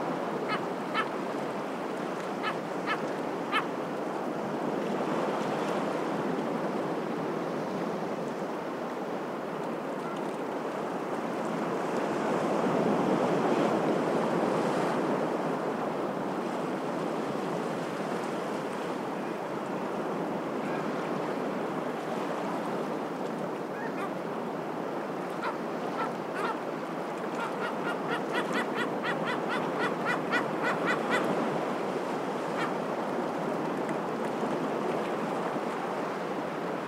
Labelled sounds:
Heermann's Gull (Larus heermanni)
- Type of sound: call